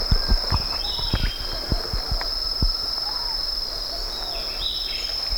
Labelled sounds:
Brown-capped Fantail (Rhipidura diluta)
- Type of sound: song
- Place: Flores, Raren, Indonesia
- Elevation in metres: 450
- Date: 1997-08-09